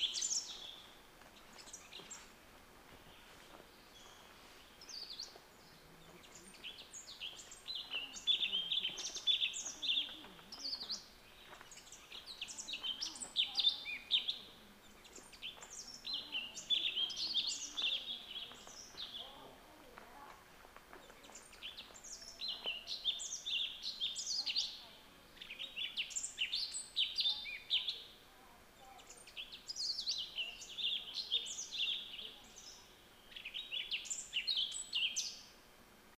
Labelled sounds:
Orange-bellied Leafbird (Chloropsis hardwickii)
- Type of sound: song